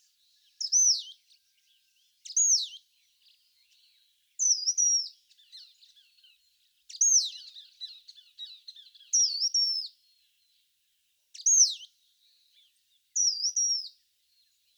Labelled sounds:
Greenish Elaenia (Myiopagis viridicata)
- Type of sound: dawn song